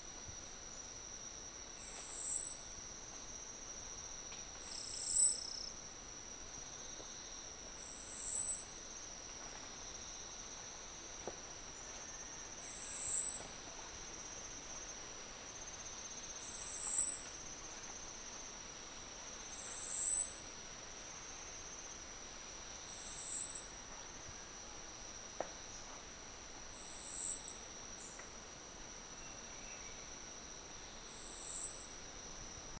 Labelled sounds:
Long-tailed Bush Warbler (Locustella caudata)
- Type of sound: song